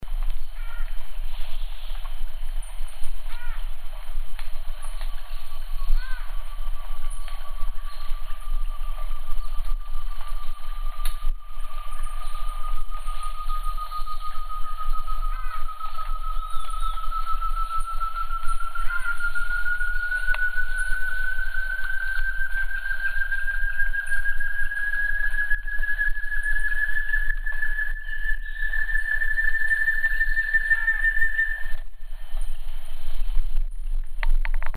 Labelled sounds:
Cryptic Antthrush (Chamaeza meruloides)
- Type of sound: song
- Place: Sao Jose dos Campos, state of Sao Paulo, Brazil
- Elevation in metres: 700
- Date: 2011-06-22 09:30